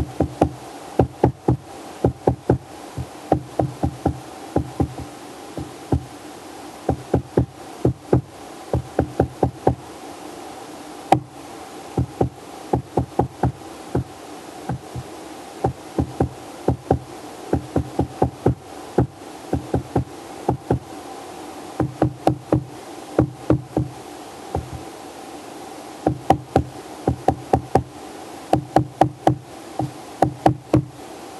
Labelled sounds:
Black Woodpecker (Dryocopus martius)
- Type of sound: drumming